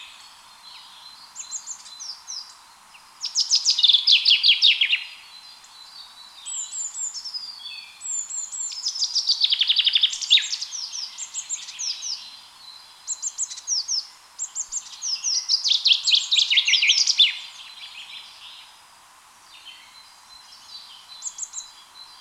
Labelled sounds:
Common Chaffinch (Fringilla coelebs)
- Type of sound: song